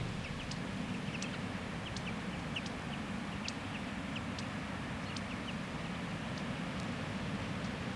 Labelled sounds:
Corn Bunting (Emberiza calandra)
- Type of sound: flight call
- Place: Carolles, Manche, Normandie, France
- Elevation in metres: 40
- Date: 2021-12-13 08:30